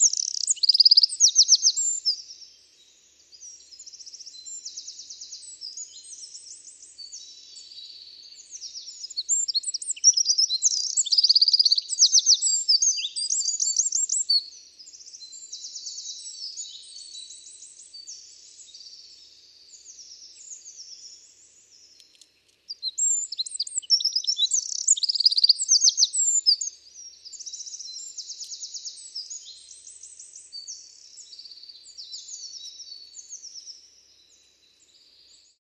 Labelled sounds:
Eurasian Wren (Troglodytes troglodytes)
- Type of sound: song